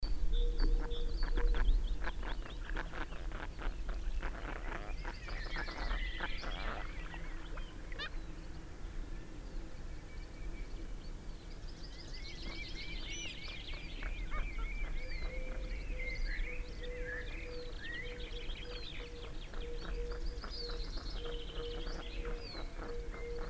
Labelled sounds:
Red-breasted Merganser (Mergus serrator)
- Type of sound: call
- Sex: female, male
- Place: Dervaig, Argyll and Bute, Scotland, United Kingdom
- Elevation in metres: 0
- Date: 2011-05-01 17:20
- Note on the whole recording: Group of six birds diving and feeding at the shallow end of a lochan ... parabolic reflector